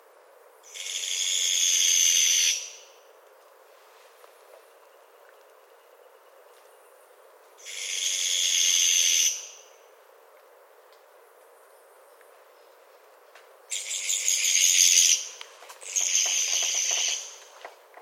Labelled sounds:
Greater Sooty Owl (Tyto tenebricosa)
- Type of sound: call
- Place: Near Yabogema, Ibele trail, Papua, Indonesia
- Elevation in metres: 2700
- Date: 2017-10-03 04:00